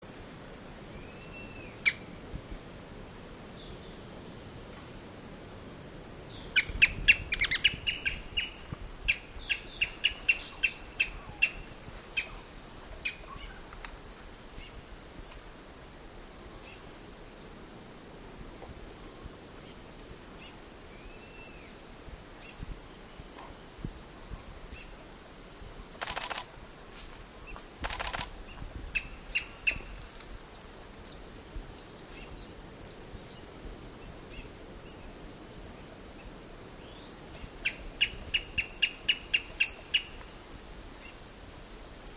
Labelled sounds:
Choco Sirystes (Sirystes albogriseus)
- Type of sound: song
- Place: El Valle-Utría National Park Trail, Colombia
- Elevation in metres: 30
- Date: 2014-01-26 13:30
- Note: Song from a bird in a forest clearing, including a few bursts of notes given in flight. Some camera-shutter noise as well